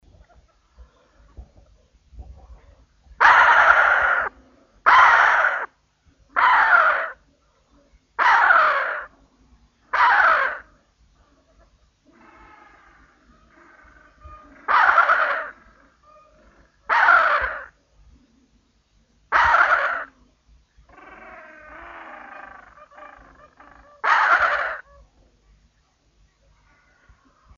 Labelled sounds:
Brown Skua (Stercorarius antarcticus)
- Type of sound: call
- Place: Antarctic peninsula, Antarctica
- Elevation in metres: 0
- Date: 2003-01-21 12:30